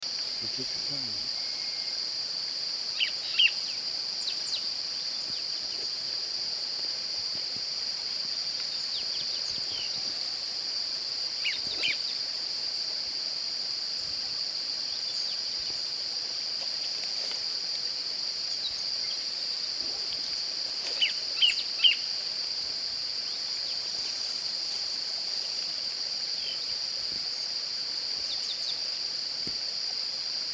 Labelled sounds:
Orange-breasted Thornbird (Phacellodomus ferrugineigula)
- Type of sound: song
- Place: Viçosa, Minas Gerais, Brazil
- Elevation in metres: 800
- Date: 2013-03-30 07:30